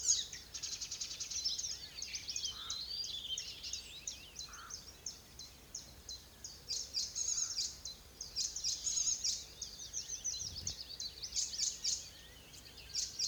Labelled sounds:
Icterine Warbler (Hippolais icterina)
- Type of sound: song